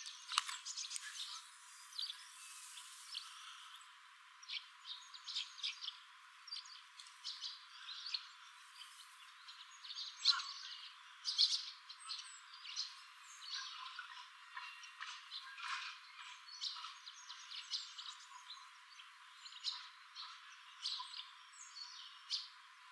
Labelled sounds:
Eurasian Tree Sparrow (Passer montanus)
- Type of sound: call